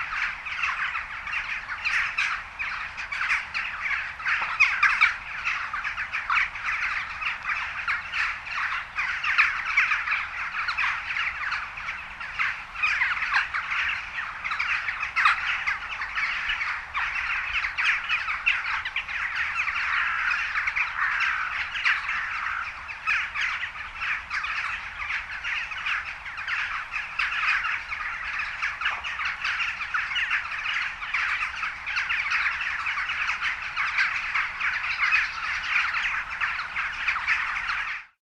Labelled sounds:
Western Jackdaw (Coloeus monedula)
- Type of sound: call